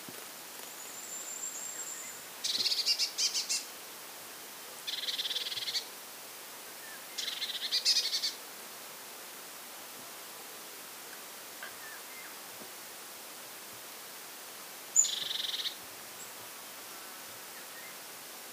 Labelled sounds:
Eurasian Blue Tit (Cyanistes caeruleus)
- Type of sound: call
- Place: Hoya de Huesca/Plana de Uesca (near Agüero), Huesca, Aragón, Spain
- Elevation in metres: 650
- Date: 2020-07-10 09:00